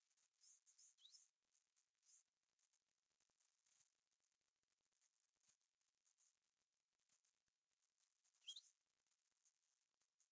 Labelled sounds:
Common Rosefinch (Carpodacus erythrinus)
- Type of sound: call